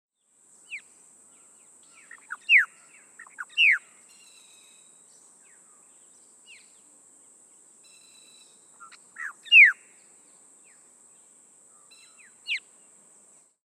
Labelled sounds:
Australasian Figbird (Sphecotheres vieilloti)
- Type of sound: song
- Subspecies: flaviventris
- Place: Bramston Beach, Cairns Regional, Queensland, Australia
- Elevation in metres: 0
- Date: 2020-01-21 07:30